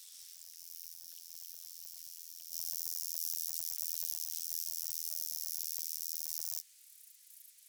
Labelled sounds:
Stenobothrus rubicundus
- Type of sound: calling song
- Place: Arrondissement de Briançon (near Cervières), Hautes-Alpes, Provence-Alpes-Côte d'Azur, France
- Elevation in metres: 2000
- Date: 2022-07-17 12:00